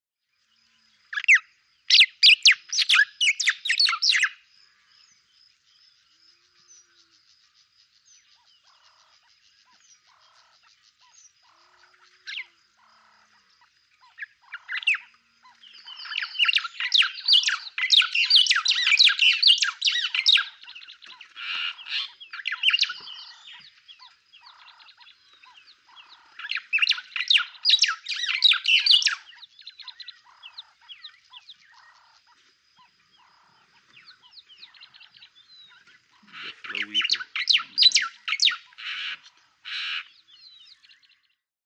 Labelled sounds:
White-browed Sparrow-Weaver (Plocepasser mahali)
- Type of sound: song
- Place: Zaagkuildrift road to Kgomo-Kgomo, Gauteng, South Africa
- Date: 2013-02-02 09:00